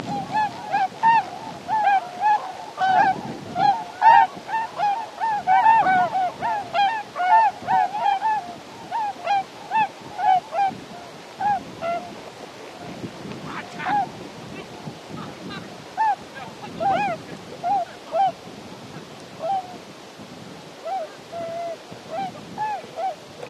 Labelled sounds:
Tundra Swan (Cygnus columbianus)
- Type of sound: flight call
- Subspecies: bewickii
- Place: zhangguanying, Zhangjiakou, Hebei, China
- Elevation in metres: 500
- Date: 2023-03-18 17:39